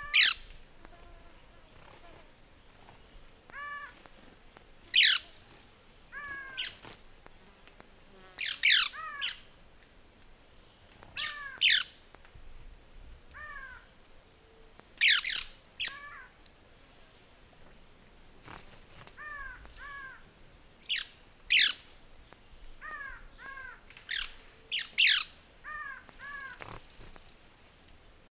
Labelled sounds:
White-bearded Manakin (Manacus manacus)
- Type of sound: call